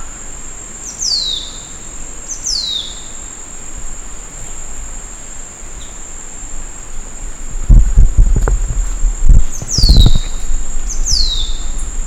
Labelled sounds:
White-throated Shrike-Tanager (Lanio leucothorax)
- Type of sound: song